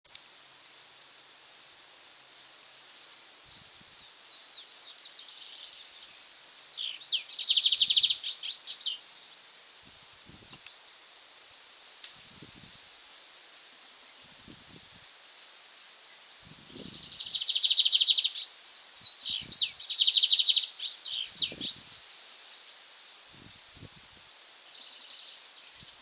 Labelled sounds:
Lined Seedeater (Sporophila lineola)
- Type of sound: song
- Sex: male
- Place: Belo Oriente, Minas Gerais, Brazil
- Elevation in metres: 260
- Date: 2014-03-11 15:30